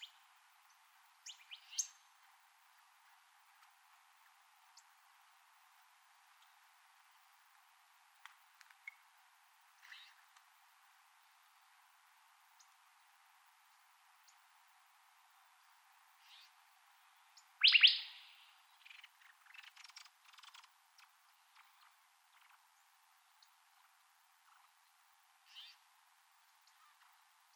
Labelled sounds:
Curve-billed Thrasher (Toxostoma curvirostre)
- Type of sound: call